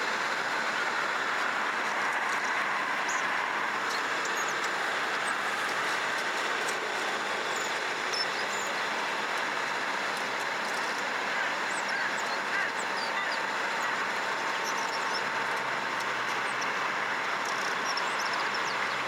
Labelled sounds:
Black Redstart (Phoenicurus ochruros)
- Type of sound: subsong